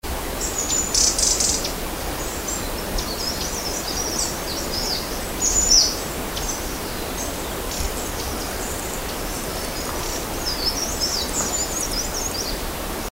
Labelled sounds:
Black-throated Bushtit (Aegithalos concinnus)
- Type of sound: call
- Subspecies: iredalei
- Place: Pangot, Uttarakhand, India
- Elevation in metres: 2400
- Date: 2011-03-03